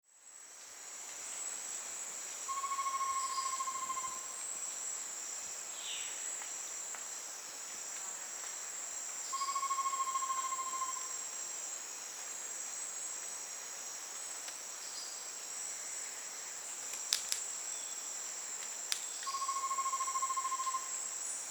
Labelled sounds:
Amazonian Pygmy Owl (Glaucidium hardyi)
- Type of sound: song
- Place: Roura, Montagne Maripa, French Guiana
- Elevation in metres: 20
- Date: 2010-07-13